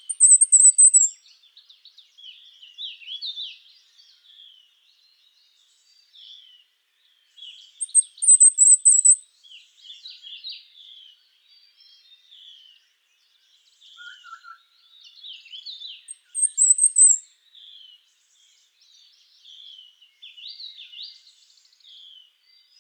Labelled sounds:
Chestnut-crowned Warbler (Phylloscopus castaniceps)
- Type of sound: song